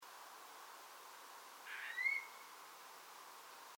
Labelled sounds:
Eurasian Curlew (Numenius arquata)
- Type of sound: nocturnal flight call
- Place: Great Britain (near Hexham), Northumberland, England, United Kingdom
- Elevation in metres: 150
- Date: 2021-09-12 23:00
- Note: Nomig recording. High Pass filter at 1.25 kHz applied